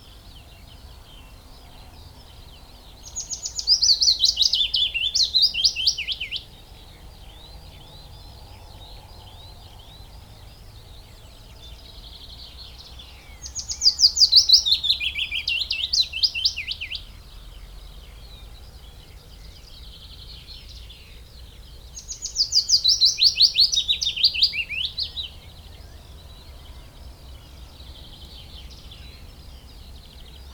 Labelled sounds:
Willow Warbler (Phylloscopus trochilus)
- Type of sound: song